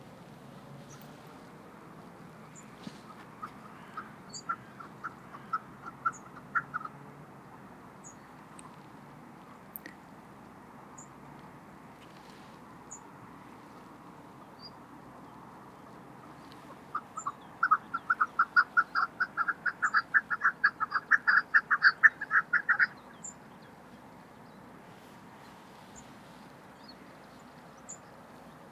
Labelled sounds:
Chukar Partridge (Alectoris chukar)
- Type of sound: call, song
- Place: Yeni Boğaziçi, Cyprus
- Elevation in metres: 10
- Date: 2020-02-04 09:29
- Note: the end of this recording is the same as XC468864